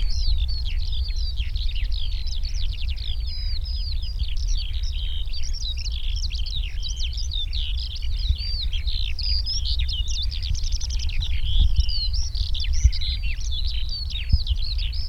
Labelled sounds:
Eurasian Skylark (Alauda arvensis)
- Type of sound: song